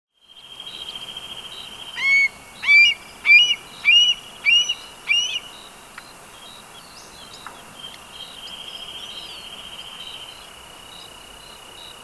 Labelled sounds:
Red-tailed Hawk (Buteo jamaicensis)
- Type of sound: call
- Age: juvenile
- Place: Monument Rd and nearby trails, Tijuana River Valley, San Diego, California, United States
- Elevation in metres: 10
- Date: 2019-07-04 19:48
- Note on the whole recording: it landed in tree alone and immediately started calling